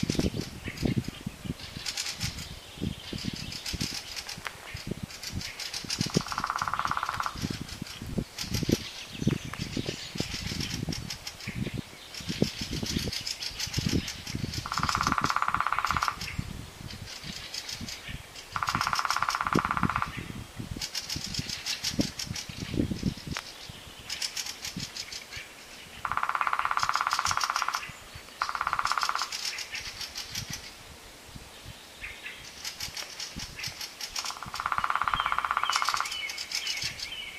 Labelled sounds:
Lesser Spotted Woodpecker (Dryobates minor)
- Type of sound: drumming